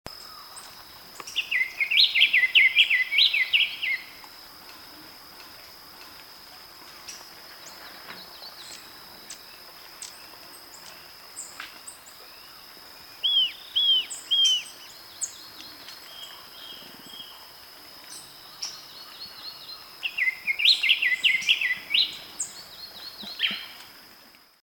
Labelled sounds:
Diademed Tanager (Stephanophorus diadematus)
- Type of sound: song
- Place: Parque Estadual Intervales, SP, Brazil
- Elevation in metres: 800
- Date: 2004-04-06 08:18
- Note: Montane forest edge. Same bird as recorded in XC342008, 15 mins after playback